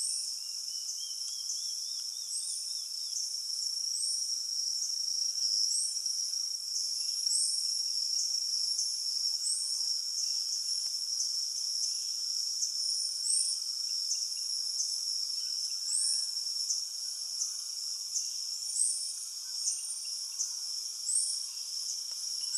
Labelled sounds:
Paradise Tanager (Tangara chilensis)
- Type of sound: dawn song